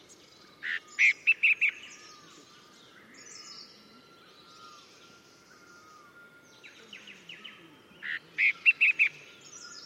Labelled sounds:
Flavescent Bulbul (Pycnonotus flavescens)
- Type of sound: song
- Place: Mae Wong, Kumpangpet, Thailand
- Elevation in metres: 1300
- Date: 2015-02-14 09:00